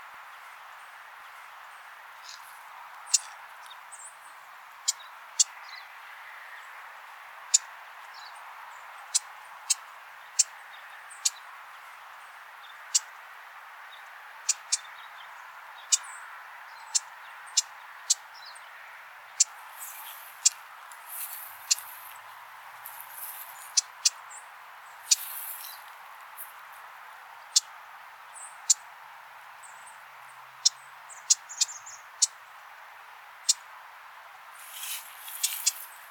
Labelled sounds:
Marsh Wren (Cistothorus palustris)
- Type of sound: song
- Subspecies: browningi
- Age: adult
- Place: Swan Lake, Victoria, Vancouver Island, BC, Canada
- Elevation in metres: 10
- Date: 2021-11-28 14:30
- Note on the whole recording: Vocalizations from single individual perched in dense bushes near edge of flooded grasslands